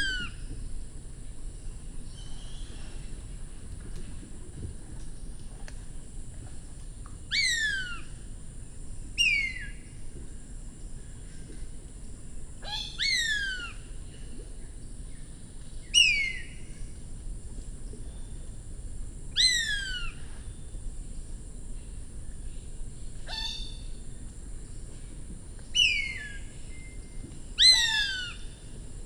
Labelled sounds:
Crane Hawk (Geranospiza caerulescens)
- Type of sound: call